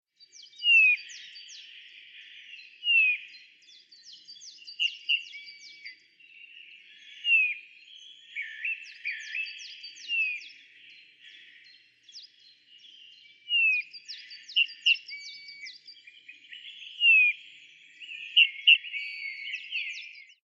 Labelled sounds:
Eurasian Bullfinch (Pyrrhula pyrrhula)
- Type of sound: song
- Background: Tjiftjaf)
- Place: Hotton, Luxembourg, Belgium
- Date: 2008-05-24 08:30